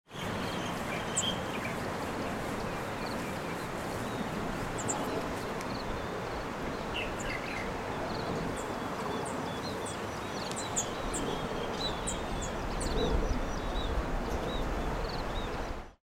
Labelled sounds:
Yellow Bunting (Emberiza sulphurata)
- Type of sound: call, flight call
- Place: National Taiwan University (near Daan District), Taipei City, Taiwan
- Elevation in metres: 10
- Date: 2014-04-27 07:12